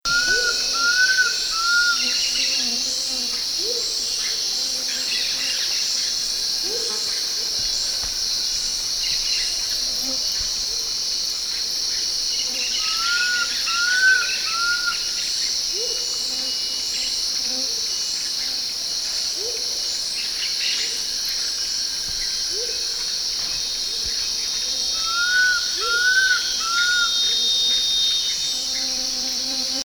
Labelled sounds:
Fasciated Antshrike (Cymbilaimus lineatus)
- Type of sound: song
- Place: Bella Flor, Nicolas Suarez, Pando Department, Bolivia
- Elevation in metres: 220
- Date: 2019-09-01 15:00